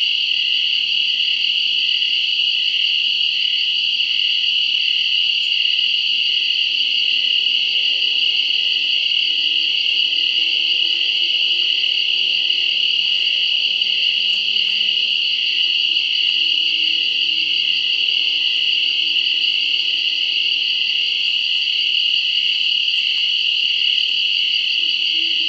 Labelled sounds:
Great Horned Owl (Bubo virginianus)
- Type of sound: call